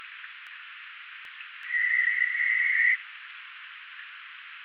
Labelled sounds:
Western Barn Owl (Tyto alba)
- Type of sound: flight call
- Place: Diaccia Botrona marsh, Castiglione della Pescaia, Italy
- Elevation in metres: 0
- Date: 2013-11-01 19:00